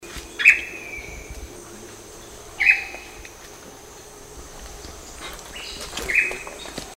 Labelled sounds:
Riverside Wren (Cantorchilus semibadius)
- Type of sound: call
- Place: Carara National Park, Puntarenas Province, Costa Rica
- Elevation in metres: 20
- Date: 2014-01-19 09:30